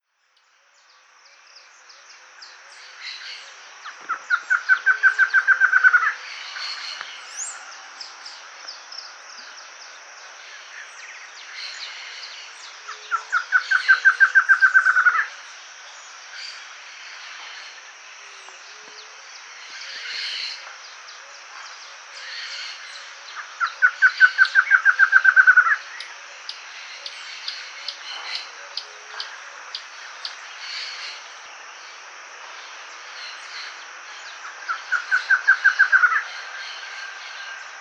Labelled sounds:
Bar-crested Antshrike (Thamnophilus multistriatus)
- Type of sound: song
- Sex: male
- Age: adult
- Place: Victoria, Caldas, Colombia
- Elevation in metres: 850
- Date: 2022-07-03 06:27